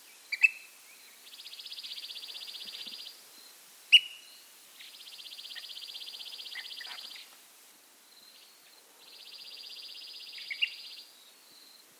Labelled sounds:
Ash-throated Flycatcher (Myiarchus cinerascens)
- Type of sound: call
- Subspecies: cinerascens
- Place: Water Canyon, Socorro County, New Mexico, United States
- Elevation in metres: 2100
- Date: 2013-07-14 6:00
- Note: Just outside Water Canyon Campground, in fairly open juniper scrub habitat. Shortened intervals